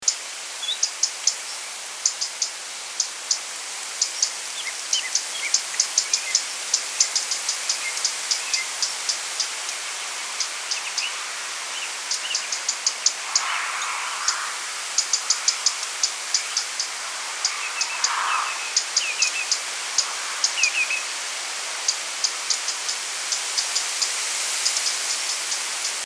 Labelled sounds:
Common Redstart (Phoenicurus phoenicurus)
- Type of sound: call
- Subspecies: phoenicurus
- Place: c3km E of Lyndhurst, New Forest, Hampshire, England, United Kingdom
- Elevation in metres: 20
- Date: 2016-06-17 14:00